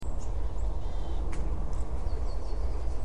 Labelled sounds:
Willow Tit (Poecile montanus)
- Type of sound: call
- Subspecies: kleinschmidti
- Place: Bagmere Nature Reserve, Cheshire, United Kingdom
- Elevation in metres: 70
- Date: 2018-02-26 09:00